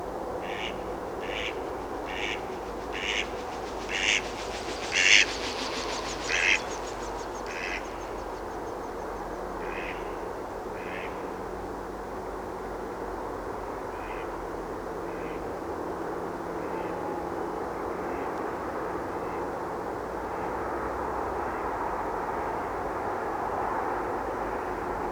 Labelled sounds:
Mallard (Anas platyrhynchos)
- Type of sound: call, nocturnal flight call
- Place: Forêt de Sénart (near Montgeron), Essonne, Île-de-France, France
- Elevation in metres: 90
- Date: 2021-04-21 03:19